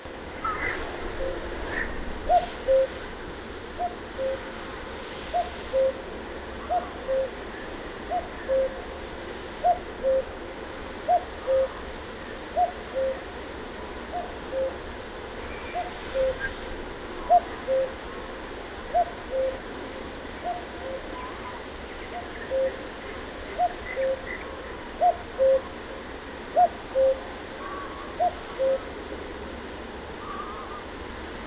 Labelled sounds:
Common Cuckoo (Cuculus canorus)
- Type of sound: song
- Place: Hjälstaviken, Husby-Sjutolft, Uppland, Sweden
- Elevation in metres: 0
- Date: 2023-06-05 21:50